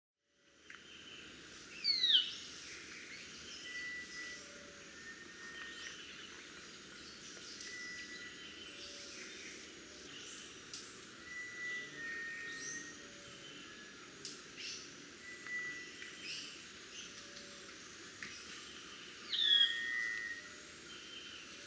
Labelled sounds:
Crimson-hooded Manakin (Pipra aureola)
- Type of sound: call
- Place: Peperpot, Commewijne, Suriname
- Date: 2007-03-14